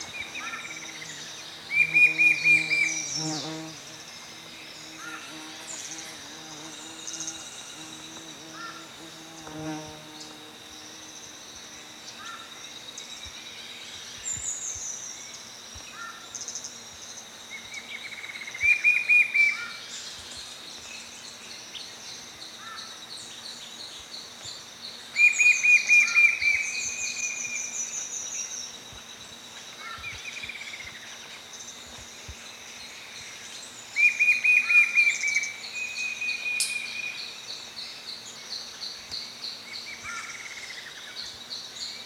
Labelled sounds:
White-shouldered Fire-eye (Pyriglena leucoptera)
- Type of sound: song
- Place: Boa Nova humid area, Bahia, Brazil
- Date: 2004-02-06 08:00
- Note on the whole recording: ID certainty 100%. (Archiv. tape 309 side A track 3 seq. A)